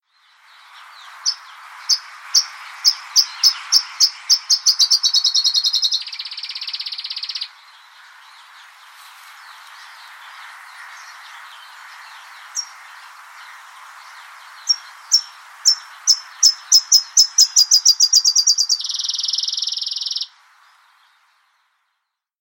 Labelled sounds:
Knysna Warbler (Bradypterus sylvaticus)
- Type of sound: song
- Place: Port Alfred, Eastern Cape, South Africa
- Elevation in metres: 0
- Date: 2016-09-05 10:43